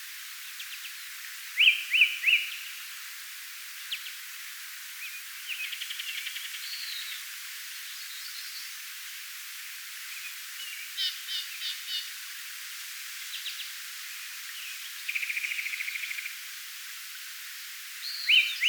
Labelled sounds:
Yellow-breasted Chat (Icteria virens)
- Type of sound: song